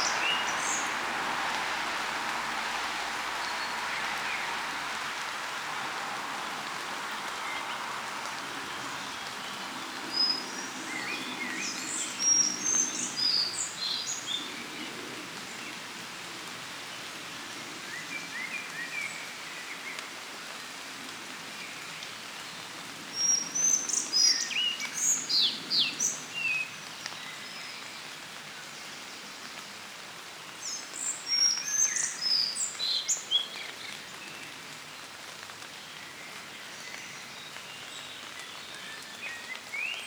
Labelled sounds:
Collared Flycatcher (Ficedula albicollis)
- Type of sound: song